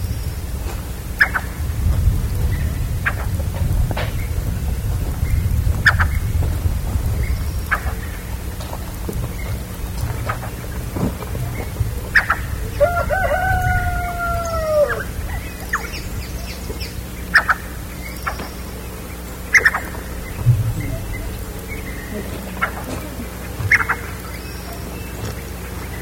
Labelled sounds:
Bicolored Wren (Campylorhynchus griseus)
- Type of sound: song